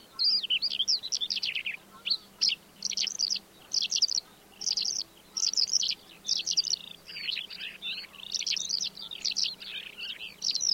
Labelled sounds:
Asian Short-toed Lark (Alaudala cheleensis)
- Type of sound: song